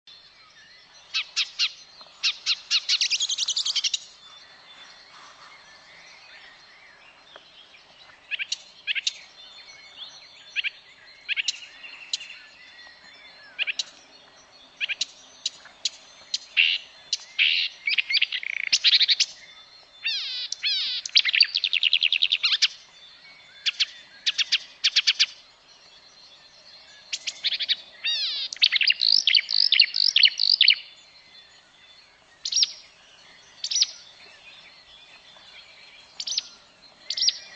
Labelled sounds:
Marsh Warbler (Acrocephalus palustris)
- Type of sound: song
- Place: Mörbylånga, Kalmar County, Sweden
- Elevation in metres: 10
- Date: 2015-06-02 07:00
- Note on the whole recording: African birds being mimicked: Blue-cheeked Bee-eater 11:23.062, Bronze Sunbird 00:02.965, Gray-backed Camaroptera 01:52.644, Red-faced Cisticola 02:48.310, Scarlet-chested Sunbird 03:39.855, Southern Puffback 11:04.936. European birds being mimicked: Common Quail 13:18.786, Common Redstart 15:20.121, Long-eared owl juv. 03:10.983, Sand Martin 07:13.799, Thrush Nightingale 06:35.331, Tree Pipit 07:44.969. Recurring yet unidentified sounds: Pea whistle 03:11.948. All identifications are tentative, so any input on misidentifications or on bird species not yet identified is most appreciated! An Audacity file with identifications as labels in three tracks, in Swedish, Latin and English can be downloaded by clicking here SNR ≤50dB